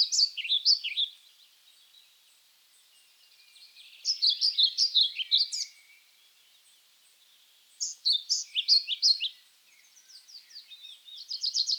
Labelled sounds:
European Pied Flycatcher (Ficedula hypoleuca)
- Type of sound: song